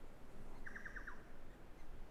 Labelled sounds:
Chucao Tapaculo (Scelorchilus rubecula)
- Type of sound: call, song
- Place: Hualaihué, Palena, Los Lagos, Chile
- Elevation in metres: 20
- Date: 2017-11-26 10:30